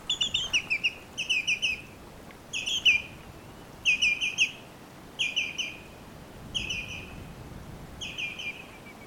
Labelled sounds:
Common Greenshank (Tringa nebularia)
- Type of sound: alarm call, flight call
- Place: Filim, Al Wusta Governorate, Oman
- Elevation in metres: 0
- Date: 2023-10-26 15:00